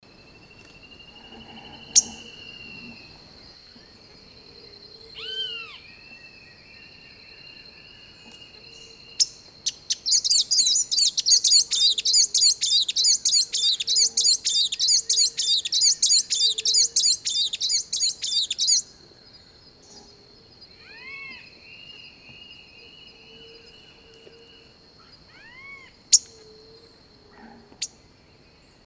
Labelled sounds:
Magpie Tanager (Cissopis leverianus)
- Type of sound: song
- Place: Fazenda Colorado, Londrina - PR, Brazil
- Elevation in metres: 500
- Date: 2014-10-16 07:29